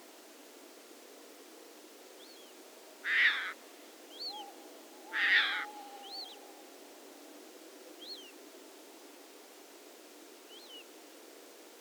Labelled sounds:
Caspian Tern (Hydroprogne caspia)